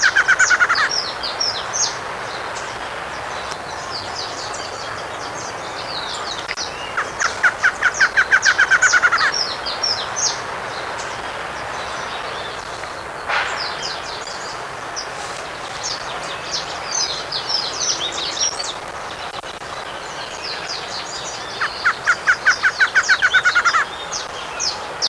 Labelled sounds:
Bar-crested Antshrike (Thamnophilus multistriatus)
- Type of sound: song